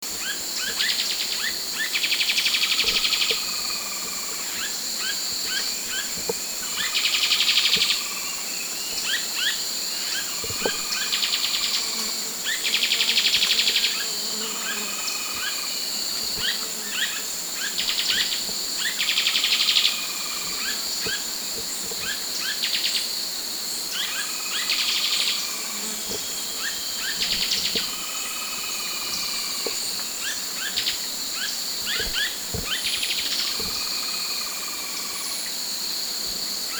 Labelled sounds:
Bluish-slate Antshrike (Thamnomanes schistogynus)
- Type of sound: call
- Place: Purus River, Boca do Acre, State of Amazonas, Brazil
- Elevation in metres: 150
- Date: 2017-06-25 07:00
- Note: FCF02198 - Fonoteca Casa da Floresta